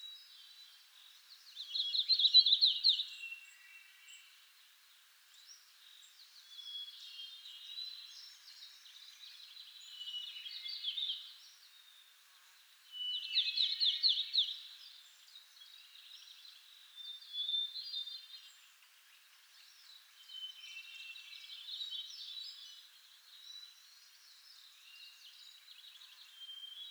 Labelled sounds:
Painted Whitestart (Myioborus pictus)
- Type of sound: duet